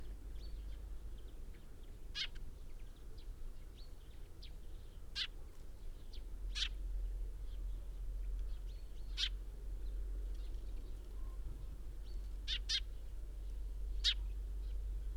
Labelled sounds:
Eurasian Tree Sparrow (Passer montanus)
- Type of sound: call
- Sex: female, male
- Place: Ryedale District (near West Lutton), North Yorkshire, England, United Kingdom
- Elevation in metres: 100
- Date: 2014-01-05 08:45